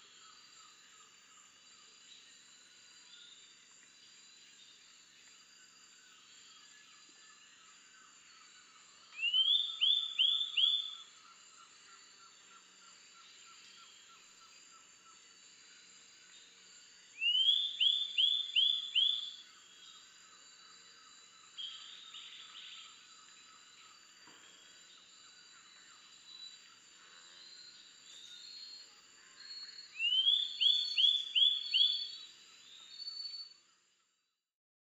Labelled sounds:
Glossy-backed Becard (Pachyramphus surinamus)
- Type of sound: song
- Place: Colakreek, Para, Suriname
- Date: 2014-03-22 06:45